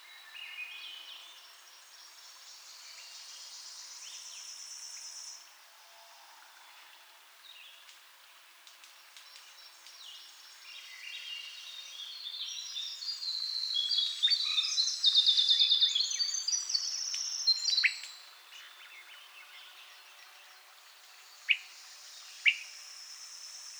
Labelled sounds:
Winter Wren (Troglodytes hiemalis)
- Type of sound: song